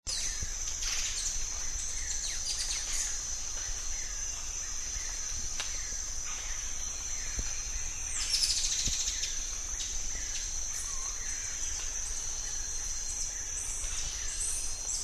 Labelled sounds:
Fiery Topaz (Topaza pyra)
- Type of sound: song?
- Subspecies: amaruni
- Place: Gareno Lodge, 80km east of Tena, Napo, Ecuador
- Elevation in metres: 400
- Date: 2007-07-03 8:10
- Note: 2 males in a flowering tree